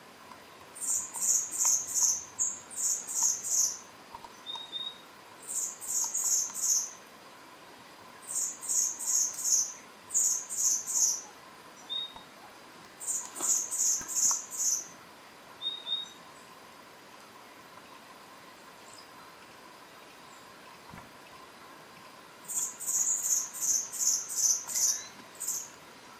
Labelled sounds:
Glittering-throated Emerald (Chionomesa fimbriata)
- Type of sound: subsong
- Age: adult
- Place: Caldas Novas, Goiás, Trilha do paredão PESCAN, Brazil
- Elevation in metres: 750
- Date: 2018-06-09 15:47